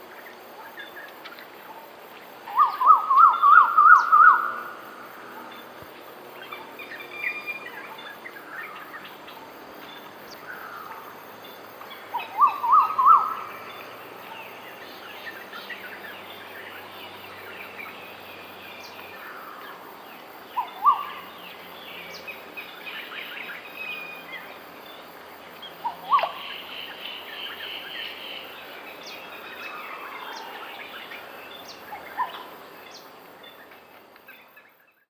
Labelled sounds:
Asian Koel (Eudynamys scolopaceus)
- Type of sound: song